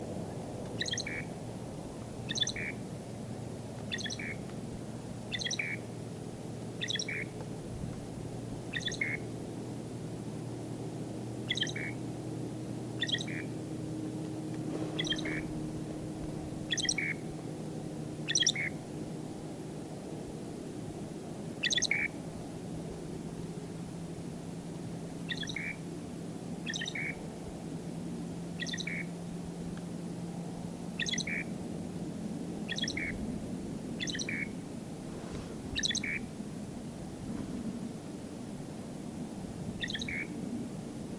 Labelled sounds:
Loggerhead Shrike (Lanius ludovicianus)
- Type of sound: song
- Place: Agua Fria River, Arizona, United States
- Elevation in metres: 1000
- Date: 2014-01-07 15:30
- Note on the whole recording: Calling in arid desert grassland. It was perched about 1.5 meters up in a Mesquite